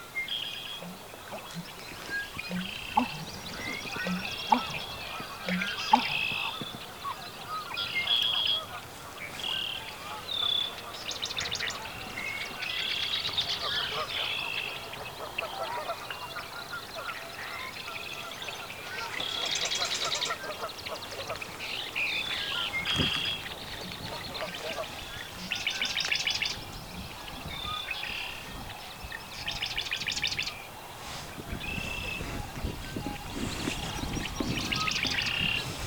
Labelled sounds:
American Bittern (Botaurus lentiginosus)
- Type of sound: song
- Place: Sherburne NWR, Sherburne, Minnesota, United States
- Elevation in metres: 300
- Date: 2017-05-06 07:00
- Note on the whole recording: Bittern calling from cover near a pond about 50-100 feet away from microphone. Calls at 0:00 and 0:44 . A second bittern much farther away calls at 0:23. No filtering or cutting was performed